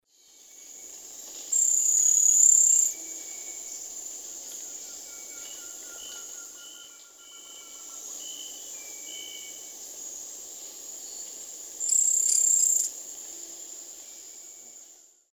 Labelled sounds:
Golden-crowned Spadebill (Platyrinchus coronatus)
- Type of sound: song
- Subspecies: superciliaris
- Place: Esmeraldas: Playa de Oro, foothill zone ca. 7 km E of village, Río Santiago, Ecuador
- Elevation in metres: 260
- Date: 1997-05-07